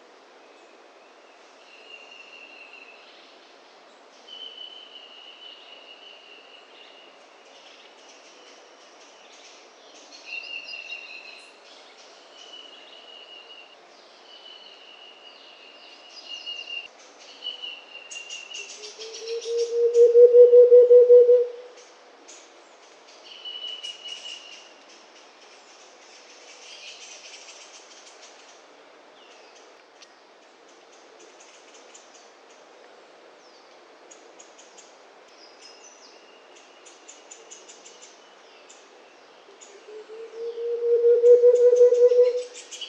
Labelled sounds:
Variegated Antpitta (Grallaria varia)
- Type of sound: song